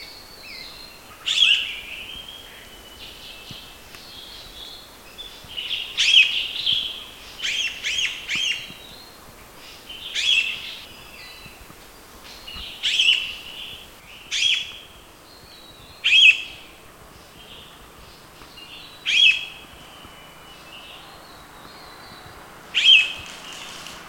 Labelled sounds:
Large Cuckooshrike (Coracina macei)
- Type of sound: call
- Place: Doi Pha Hom Pok National Park (near Pong Nam Ron), Fang District, Chiang Mai, Thailand
- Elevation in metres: 1600
- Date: 2014-02-26 16:00
- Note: One high in treetops above the road, evergreen forest at 1600m